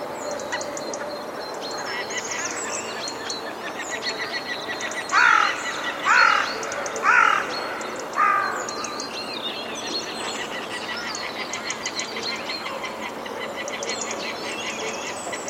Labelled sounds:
Peregrine Falcon (Falco peregrinus)
- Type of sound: alarm call